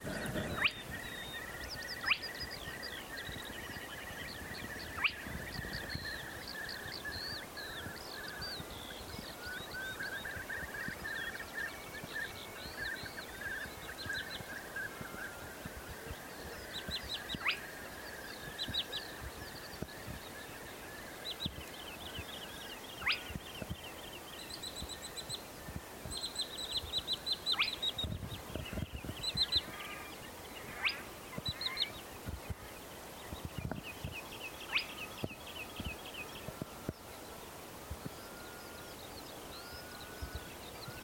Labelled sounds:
Spotted Crake (Porzana porzana)
- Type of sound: song
- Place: Vännäs, Västerbotten County, Sweden
- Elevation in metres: 80
- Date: 2013-05-17 03:58